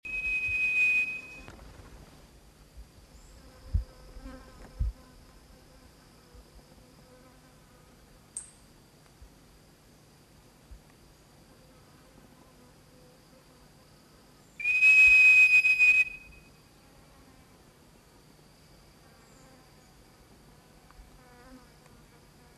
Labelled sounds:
Long-tailed Paradigalla (Paradigalla carunculata)
- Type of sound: song?
- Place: Arfak Mountains, Vogelkop, Papua, Indonesia
- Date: 2002-06-20 10:00